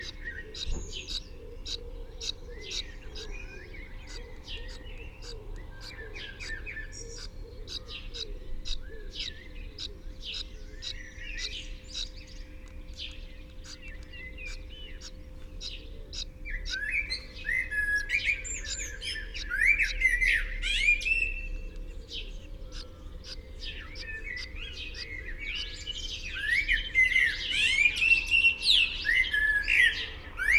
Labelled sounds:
Common House Martin (Delichon urbicum)
- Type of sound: call, flight call
- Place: Ryedale District (near Helperthorpe), North Yorkshire, England, United Kingdom
- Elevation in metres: 80
- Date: 2007-06-20 21:06